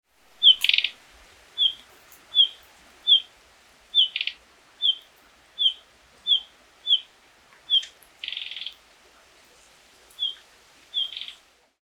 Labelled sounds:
Yellow-rumped Flycatcher (Ficedula zanthopygia)
- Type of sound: alarm call, call
- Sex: male
- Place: HanGu, Tianjin, China
- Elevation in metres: 10
- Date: 2020-05-19 15:30